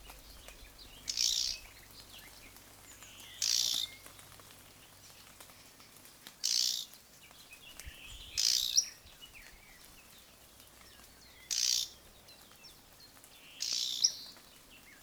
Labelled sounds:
Blyth's Reed Warbler (Acrocephalus dumetorum)
- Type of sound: alarm call